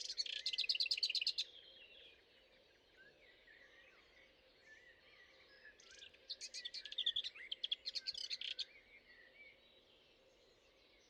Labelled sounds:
Lesser Whitethroat (Curruca curruca)
- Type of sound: song